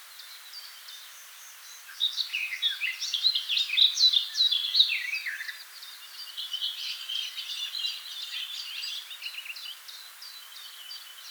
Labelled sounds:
Garden Warbler (Sylvia borin)